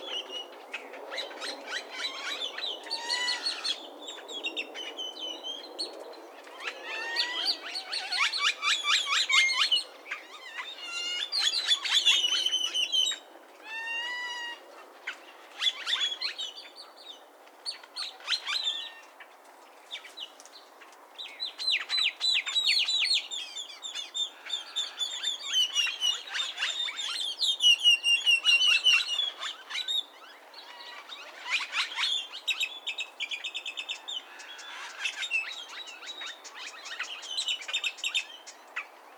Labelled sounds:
Great-tailed Grackle (Quiscalus mexicanus)